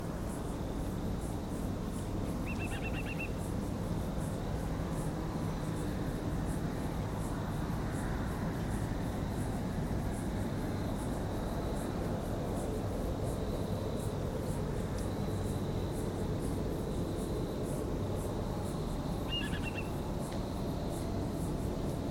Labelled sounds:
Eurasian Whimbrel (Numenius phaeopus)
- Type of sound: nocturnal flight call
- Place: Mouroux, Seine-et-Marne, Île-de-France, France
- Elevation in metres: 140
- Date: 2022-08-04 02:00